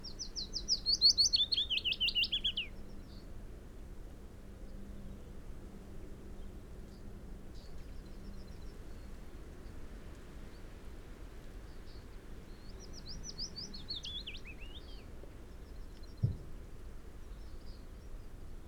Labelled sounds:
Willow Warbler (Phylloscopus trochilus)
- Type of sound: song
- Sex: male
- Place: Ryedale District (near West Lutton), North Yorkshire, England, United Kingdom
- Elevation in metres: 100
- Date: 2015-05-12 07:34
- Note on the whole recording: Willow warbler song ... not filtered ... parabolic ... recorded close to nest site ... windy